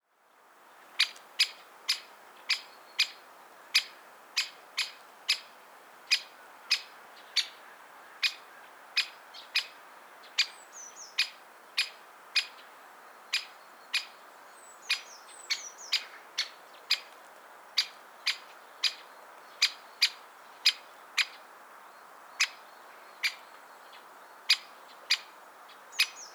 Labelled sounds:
Great Spotted Woodpecker (Dendrocopos major)
- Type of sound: call
- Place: Puotila, Helsinki, Uusimaa, Finland
- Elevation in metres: 10
- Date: 2022-03-19 08:30
- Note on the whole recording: Excited by other Great Spotted Woodpeckers in the area